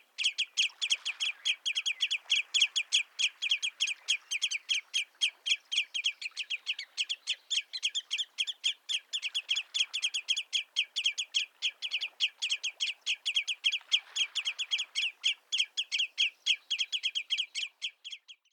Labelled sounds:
Common Redshank (Tringa totanus)
- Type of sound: alarm call
- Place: Lummelunda, Gotland, Sweden
- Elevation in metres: 0
- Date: 2015-05-28 06:38